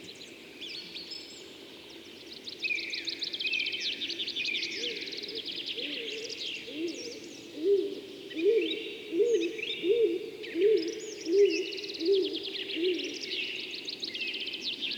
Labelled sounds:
Stock Dove (Columba oenas)
- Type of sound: song